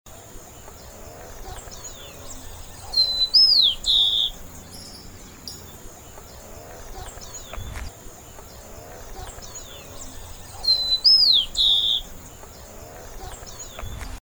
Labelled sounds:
Rufous-collared Sparrow (Zonotrichia capensis)
- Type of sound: song
- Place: Finca Getzemani, Colombia
- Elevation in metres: 1500
- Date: 2020-09-07 12:00